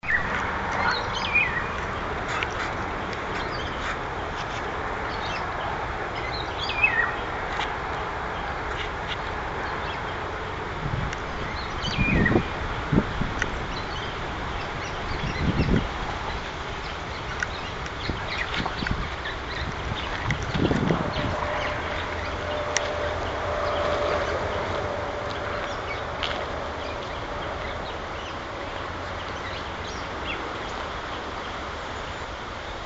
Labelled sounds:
Eurasian Golden Oriole (Oriolus oriolus)
- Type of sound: subsong
- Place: Cheboksary, Russian Federation
- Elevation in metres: 150
- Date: 2012-07-09